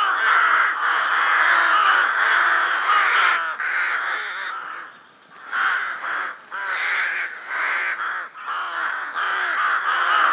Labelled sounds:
Rook (Corvus frugilegus)
- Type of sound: call